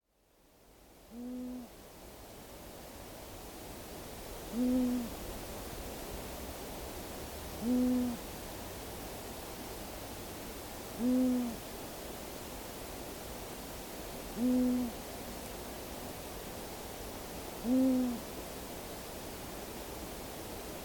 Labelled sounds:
Long-eared Owl (Asio otus)
- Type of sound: song
- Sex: male
- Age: adult
- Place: Great Britain (near Little Haywood), Staffordshire, England, United Kingdom
- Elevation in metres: 70
- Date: 2022-03-02 23:53
- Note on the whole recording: Recorded on unattended audiomoth